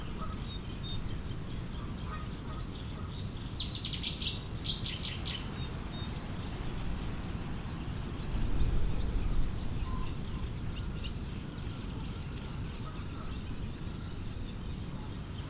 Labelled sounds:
Cetti's Warbler (Cettia cetti)
- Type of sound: song
- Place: Mendip District, (near Westhay), Somerset, England, United Kingdom
- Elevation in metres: 0
- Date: 2019-04-28 06:11